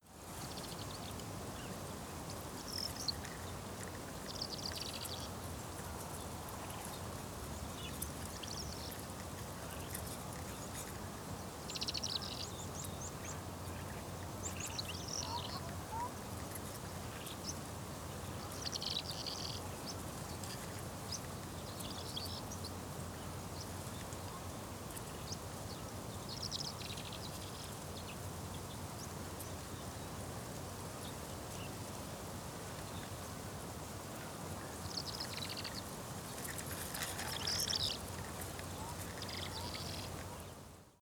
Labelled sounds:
Mediterranean Short-toed Lark (Alaudala rufescens)
- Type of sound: song
- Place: Göksu deltası, Silifke, Mersin, Turkey
- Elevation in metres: 0
- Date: 2020-12-22 08:30